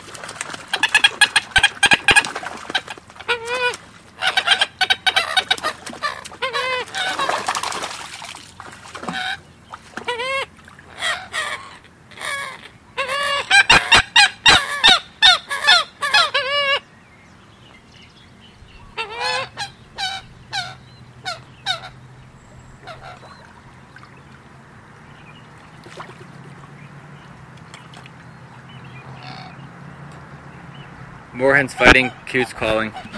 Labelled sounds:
Common Gallinule (Gallinula galeata)
- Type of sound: alarm call, call
- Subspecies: sandvicensis
- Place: Kailua, Honolulu County, Hawaii, United States
- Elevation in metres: 0
- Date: 2014-12-21 07:30
- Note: calls given while two birds fought with each other